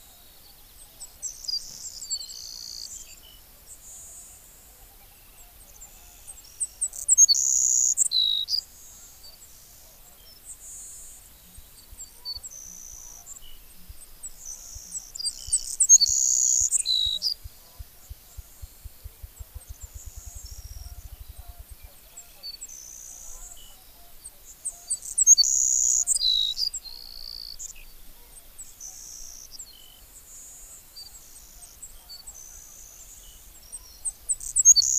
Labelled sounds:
Savannah Sparrow (Passerculus sandwichensis)
- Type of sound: song